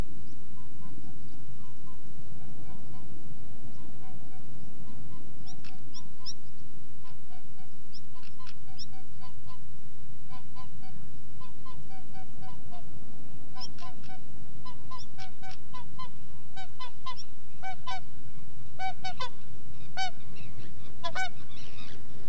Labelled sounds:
Whooper Swan (Cygnus cygnus)
- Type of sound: nocturnal flight call
- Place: Carne, Wexford, County Wexford, Ireland
- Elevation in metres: 0
- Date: 2022-10-10 00:00